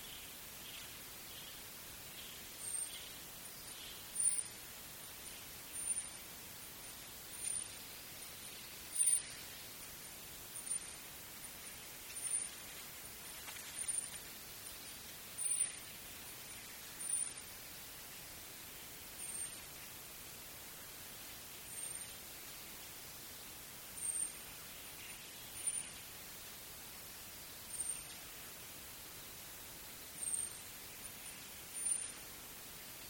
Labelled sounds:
Bornean Stubtail (Urosphena whiteheadi)